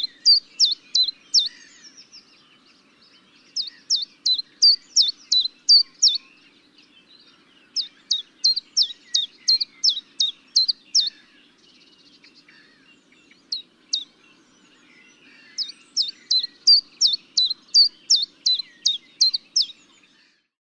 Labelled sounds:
Common Chiffchaff (Phylloscopus collybita)
- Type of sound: song